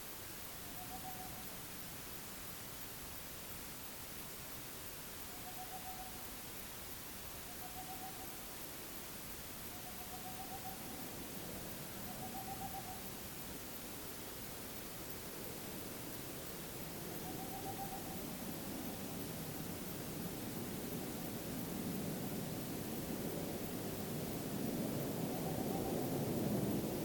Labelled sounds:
Boreal Owl (Aegolius funereus)